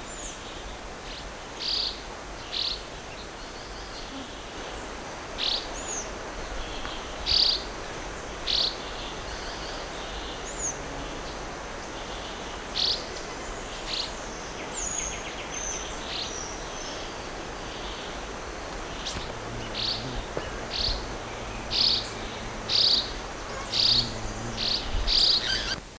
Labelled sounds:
Southern Rough-winged Swallow (Stelgidopteryx ruficollis)
- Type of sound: call